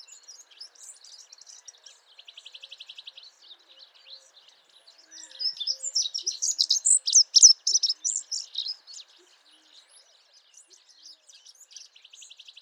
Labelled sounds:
Indigo Bunting (Passerina cyanea)
- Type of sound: song